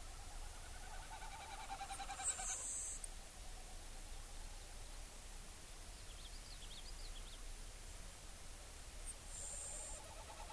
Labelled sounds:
Wilson's Snipe (Gallinago delicata)